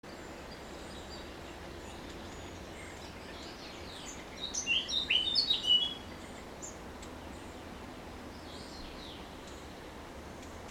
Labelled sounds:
Eurasian Blackcap (Sylvia atricapilla)
- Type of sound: song
- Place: Viktoriya, gorod Cheboksary, Chuvashia, Russian Federation
- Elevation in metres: 120
- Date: 2020-06-03 10:00